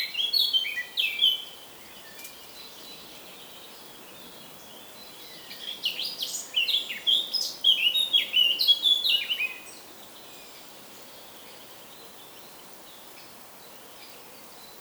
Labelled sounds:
Eurasian Blackcap (Sylvia atricapilla)